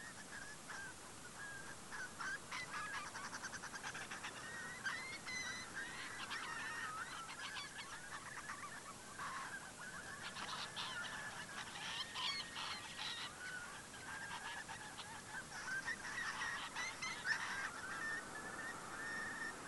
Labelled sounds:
Eurasian Whimbrel (Numenius phaeopus)
- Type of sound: chatter